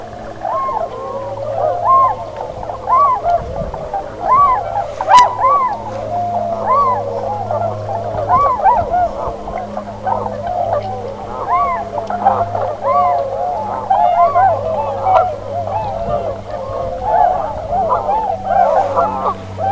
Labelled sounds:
Tundra Swan (Cygnus columbianus)
- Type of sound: call
- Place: Michigan, Pte. Mouillee SGA, United States
- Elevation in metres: 175
- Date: 2007-03-06
- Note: Flock of 200+